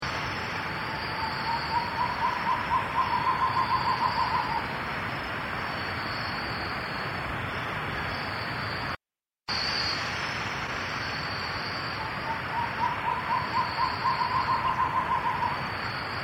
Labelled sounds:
Rufescent Screech Owl (Megascops ingens)
- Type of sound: song
- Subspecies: ingens
- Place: Serranías Beu & Chepete, Pilón Lajas Biosphere R., La Paz, Bolivia
- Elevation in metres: 750
- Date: 1998-09-13 1:10